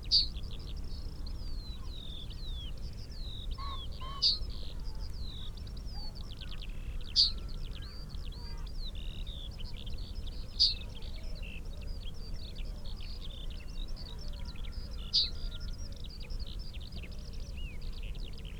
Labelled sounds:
Yellowhammer (Emberiza citrinella)